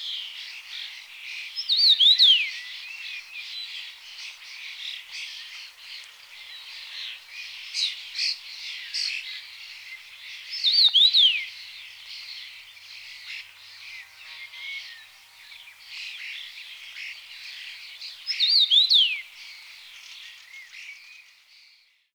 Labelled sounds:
Common Rosefinch (Carpodacus erythrinus)
- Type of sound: song